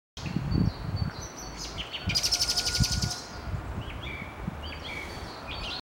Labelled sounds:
Common Blackbird (Turdus merula)
- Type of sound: flight call
- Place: Bușteni, Orașul Bușteni, Județul Prahova, Romania
- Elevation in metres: 850
- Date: 2015-03-24 14:30